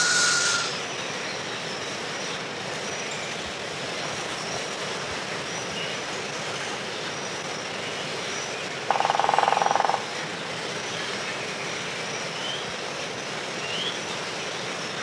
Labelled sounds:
Yellow-throated Woodpecker (Piculus flavigula)